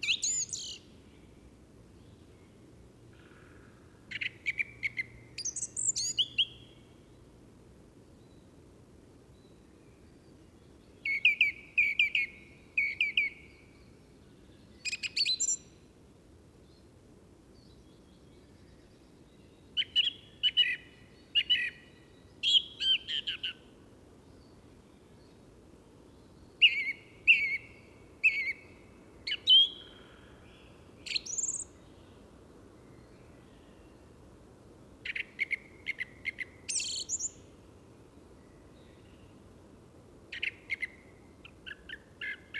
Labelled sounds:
Song Thrush (Turdus philomelos)
- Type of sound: song